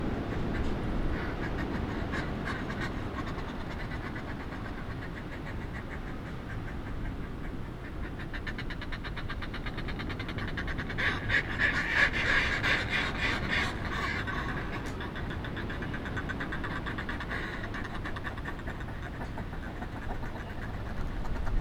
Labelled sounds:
Northern Fulmar (Fulmarus glacialis)
- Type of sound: call
- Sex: female, male
- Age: adult
- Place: Scarborough District (near Whitby), North Yorkshire, England, United Kingdom
- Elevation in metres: 10
- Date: 2020-02-21 10:17
- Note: Fulmar call ... DPA 4060 to Zoom H5 ... not filtered ... background noise ... lav mics clipped to sandwich box